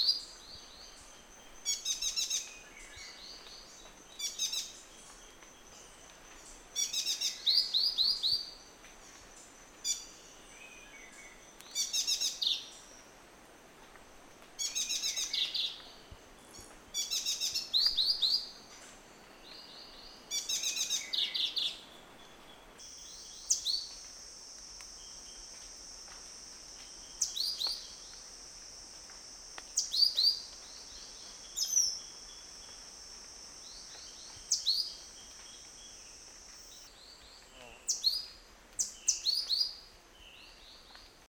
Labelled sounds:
Tawny-capped Euphonia (Euphonia anneae)